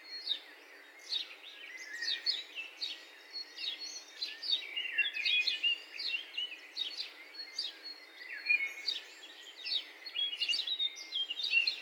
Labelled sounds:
House Sparrow (Passer domesticus)